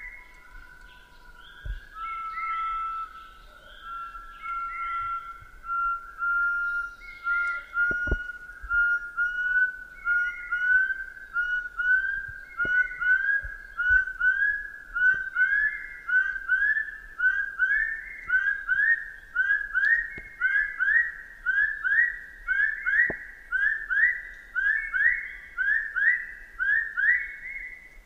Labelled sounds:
Rufous-throated Partridge (Arborophila rufogularis)
- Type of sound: song